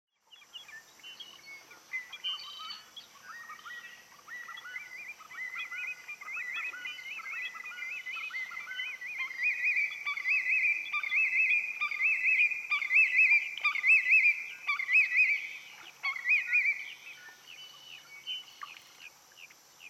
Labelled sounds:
Willet (Tringa semipalmata)
- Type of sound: call
- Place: Black Point Wildlife Drive, Merritt Island NWR, Florida, United States
- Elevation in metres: 0
- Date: 2014-06-03 06:27
- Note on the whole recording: marsh